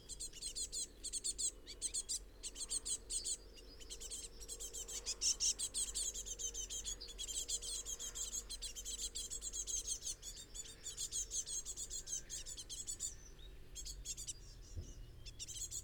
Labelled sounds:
Great Tit (Parus major)
- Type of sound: call